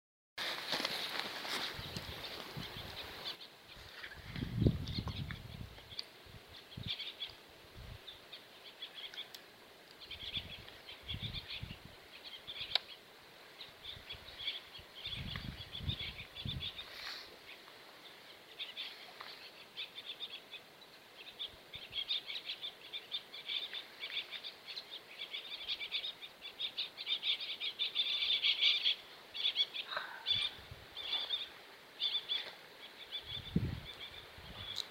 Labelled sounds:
Rufous-fronted Parakeet (Bolborhynchus ferrugineifrons)
- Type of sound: call
- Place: Los Nevados NP, above Manizales, Caldas, C Andes, Colombia
- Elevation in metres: 3600
- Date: 2016-04-13 10:00
- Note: Small flock (c. 15 birds) perched in low trees then flying off